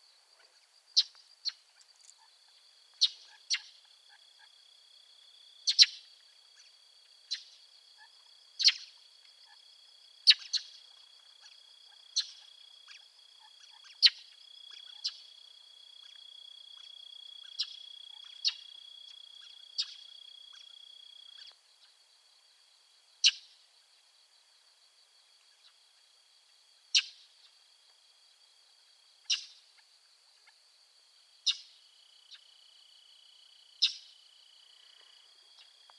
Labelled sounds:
Northern Mockingbird (Mimus polyglottos)
- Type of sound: vesper calling